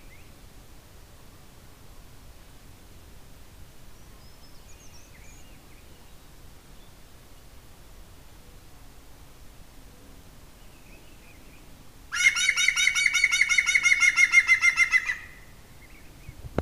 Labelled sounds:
Iberian Green Woodpecker (Picus sharpei)
- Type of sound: call